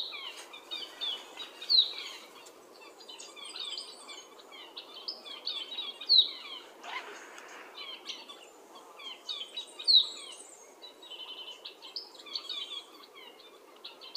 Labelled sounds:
Chestnut-breasted Chlorophonia (Chlorophonia pyrrhophrys)